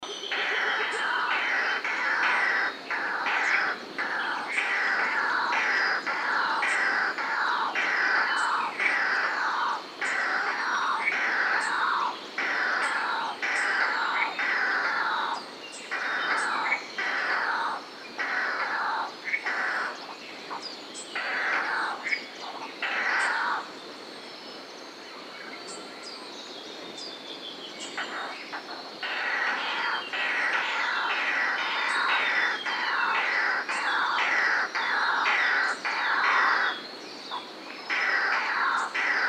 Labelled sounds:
Plain Bush-hen (Amaurornis olivacea)
- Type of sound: song
- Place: New Bataan, Compostela Valley, Davao Region, Philippines
- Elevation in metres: 1300
- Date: 2020-02-14 05:55